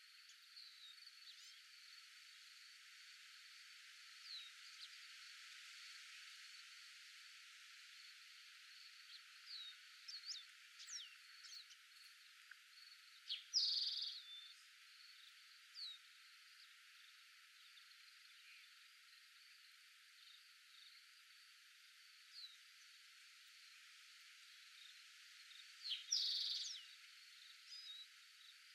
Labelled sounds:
Spotted Towhee (Pipilo maculatus)
- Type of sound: song